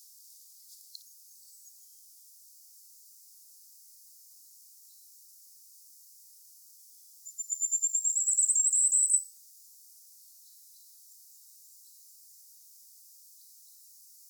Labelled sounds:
Common Firecrest (Regulus ignicapilla)
- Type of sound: song